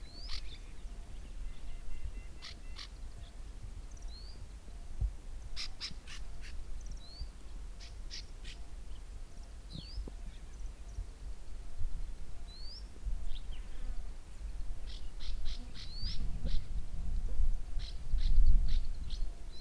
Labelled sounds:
Littoral Rock Thrush (Monticola imerina)
- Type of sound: call
- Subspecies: imerina
- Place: Anakao, Atsimo-Andrefana, Toliara Province, Madagascar
- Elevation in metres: 10
- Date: 2023-12-31 07:00
- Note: Female type